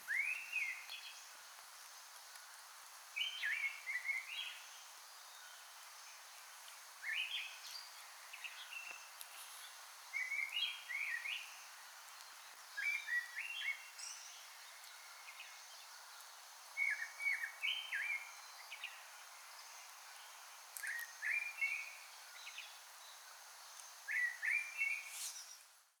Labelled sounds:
Black-breasted Thrush (Turdus dissimilis)
- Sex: male
- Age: adult
- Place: Chiang Dao Wildlife Sanctuary, Den Ya Khat substation, Chiang Dao District, Chiang Mai, Thailand
- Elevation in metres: 1100
- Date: 2022-04-12 13:00